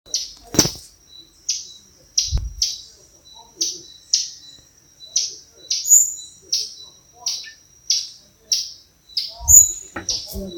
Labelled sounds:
Kentucky Warbler (Geothlypis formosa)
- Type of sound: call
- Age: adult
- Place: Near Lake Arenal, Alajuela, Costa Rica
- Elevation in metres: 600
- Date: 2022-01-16 11:00